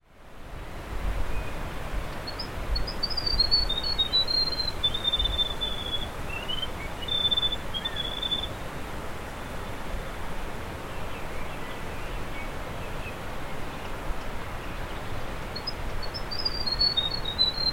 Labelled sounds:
Grey Gerygone (Gerygone igata)
- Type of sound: song
- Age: adult
- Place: Marlborough District, Marlborough, New Zealand
- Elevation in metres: 5
- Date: 2020-11-05 07:00
- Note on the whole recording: Grey Warbler in flowers of Kamahi Tree; dawn chorus and stream in background